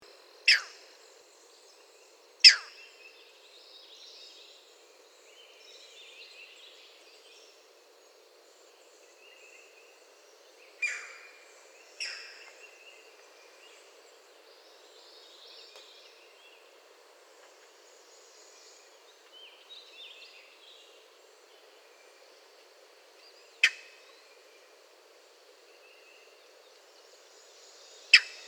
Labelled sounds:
Green Heron (Butorides virescens)
- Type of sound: call
- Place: Jack's Bay, White River NWR, Arkansas Co., Arkansas, United States
- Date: 2009-04-27 07:40